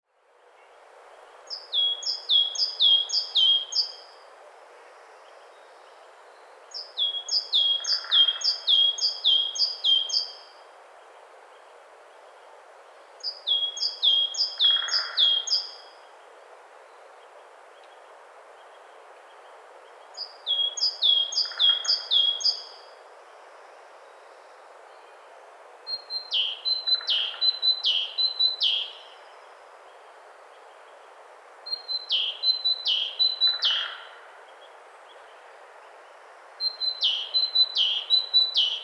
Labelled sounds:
Great Tit (Parus major)
- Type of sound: song
- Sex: male
- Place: Gmina Iłowo-Osada (near Iłowo-Osada), działdowski, warmińsko-mazurskie, Poland
- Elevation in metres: 150
- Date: 2015-03-14 08:30